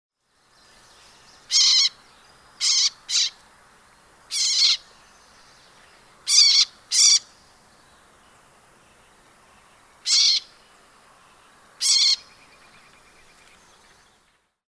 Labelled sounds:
House Wren (Troglodytes aedon)
- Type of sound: call
- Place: Bird and Butterfly Garden, Tijuana River Valley Regional Park, San Diego Co, California, United States
- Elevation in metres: 10
- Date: 2019-07-10 06:54
- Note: probably juvenile since I heard plastic song just before these calls, not seen